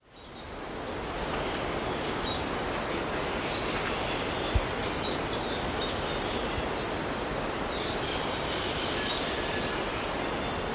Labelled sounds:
Black-throated Mango (Anthracothorax nigricollis)
- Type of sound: call
- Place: Altamira Edo Barinas, Venezuela
- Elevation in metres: 750
- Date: 2010-02-01 00:00